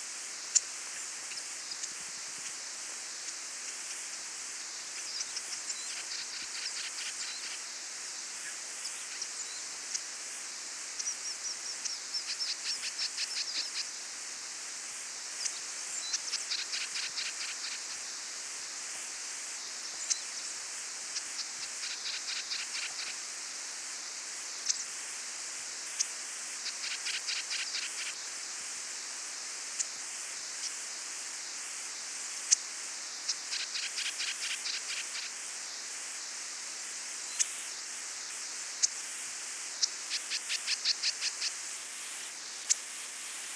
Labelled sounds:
Lesser Grass Finch (Emberizoides ypiranganus)
- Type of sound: song